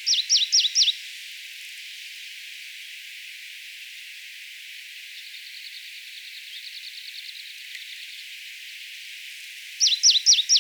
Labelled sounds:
Dusky Warbler (Phylloscopus fuscatus)
- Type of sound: song